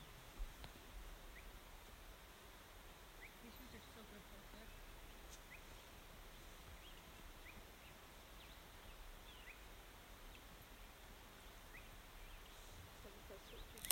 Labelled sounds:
Swainson's Thrush (Catharus ustulatus)
- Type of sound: call
- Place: Crescent City, Del Norte County, California, United States
- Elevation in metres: 240
- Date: 2018-05-26 05:30